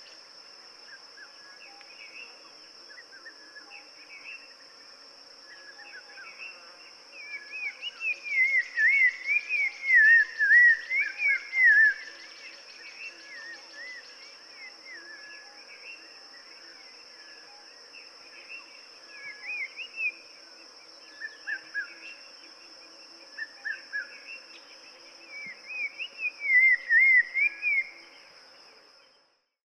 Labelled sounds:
Black-crowned Tchagra (Tchagra senegalus)
- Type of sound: song